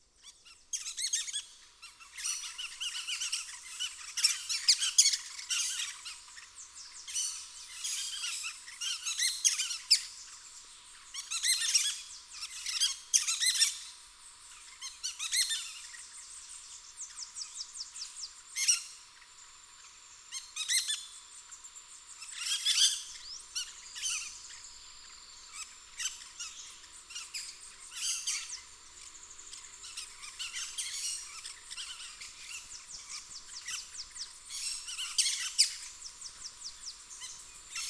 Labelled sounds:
White-eared Parakeet (Pyrrhura leucotis)
- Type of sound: call, song
- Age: adult
- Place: Camacan, Bahia, Brazil
- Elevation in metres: 190
- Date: 2020-09-05 7:00